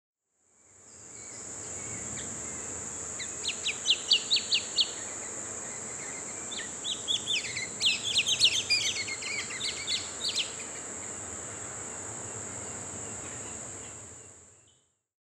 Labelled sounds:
Brown-backed Honeyeater (Ramsayornis modestus)
- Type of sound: call, song
- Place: Russell River NP, Queensland, Australia
- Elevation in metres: 10
- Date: 2020-01-21 07:30